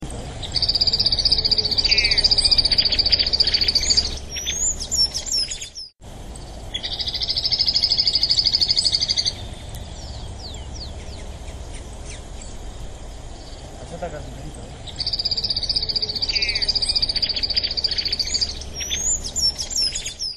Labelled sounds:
Checkered Woodpecker (Veniliornis mixtus)
- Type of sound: song
- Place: Chapicuí - Departamento de Paysandú, Uruguay
- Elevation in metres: 30
- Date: 2016-10-02 08:00